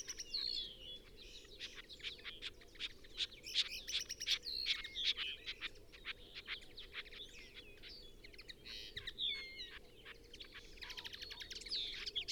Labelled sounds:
Red-legged Partridge (Alectoris rufa)
- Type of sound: call